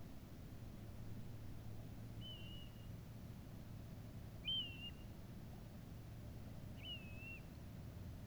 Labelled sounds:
Grey Plover (Pluvialis squatarola)
- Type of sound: call
- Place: Vila Franca de Xira (near Portas do Mouchão da Cabra), Vila Franca de Xira, Lisboa, Portugal
- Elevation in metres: 0
- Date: 2020-11-17 01:00